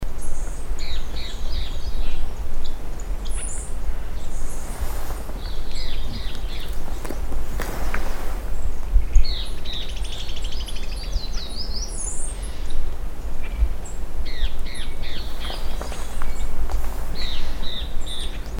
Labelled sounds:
Bertoni's Antbird (Drymophila rubricollis)
- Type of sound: call
- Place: Parque Estadual da Serra do Tabuleiro, São Bonifácio, Santa Catarina, Brazil
- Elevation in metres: 900
- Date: 2016-09-07 08:40